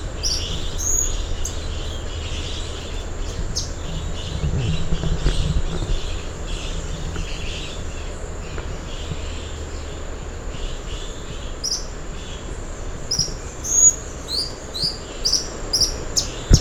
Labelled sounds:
Scaly-breasted Hummingbird (Phaeochroa cuvierii)
- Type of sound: song